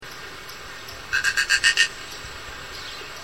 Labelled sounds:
Snail Kite (Rostrhamus sociabilis)
- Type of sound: call
- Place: Awala-Yalimapo, French Guiana
- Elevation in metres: 1
- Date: 2006-06-07